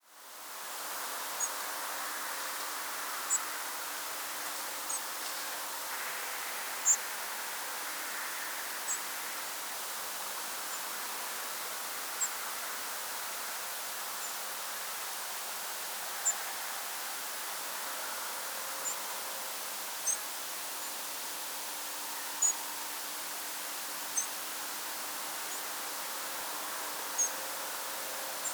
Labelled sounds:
European Robin (Erithacus rubecula)
- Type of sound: nocturnal flight call
- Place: Tartu, Tartu City, Tartu maakond, Estonia
- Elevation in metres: 70
- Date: 2022-10-02 23:00
- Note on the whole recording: HPF. Various calls from one nocmig session. Intervals shortened